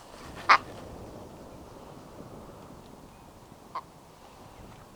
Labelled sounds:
Great Skua (Stercorarius skua)
- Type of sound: call, flight call
- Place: Eastern Region, Iceland
- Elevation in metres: 10
- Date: 2018-08-02 20:00